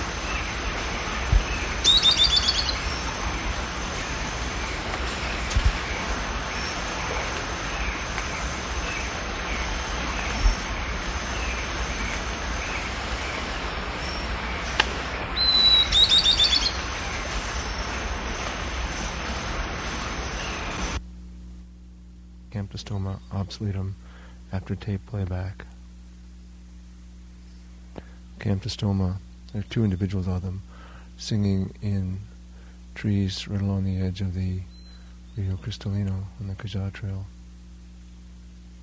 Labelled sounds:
Southern Beardless Tyrannulet (Camptostoma obsoletum)
- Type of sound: song